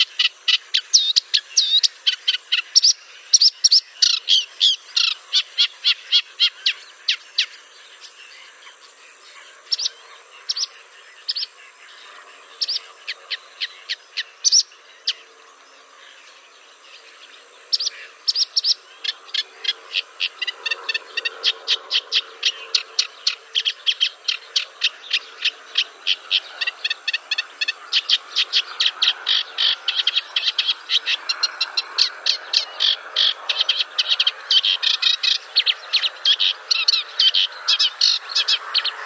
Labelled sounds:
African Reed Warbler (Acrocephalus baeticatus)
- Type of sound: song